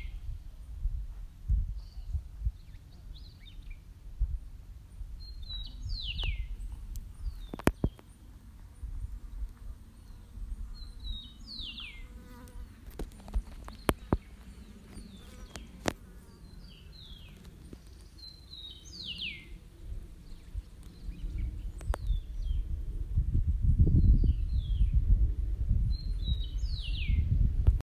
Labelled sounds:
Eastern Meadowlark (Sturnella magna)
- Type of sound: song